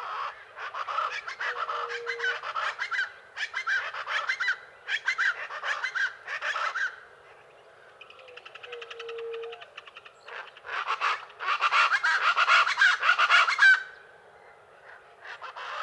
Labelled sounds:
Plain Chachalaca (Ortalis vetula)